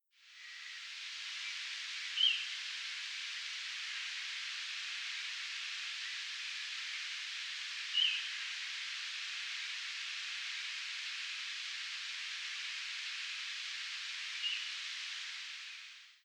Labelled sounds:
Little Ringed Plover (Charadrius dubius)
- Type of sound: nocturnal flight call
- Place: Middelfart, Denmark
- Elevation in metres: 0
- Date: 2020-04-06 01:35